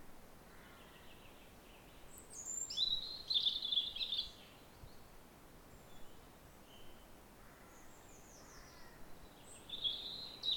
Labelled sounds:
European Robin (Erithacus rubecula)
- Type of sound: song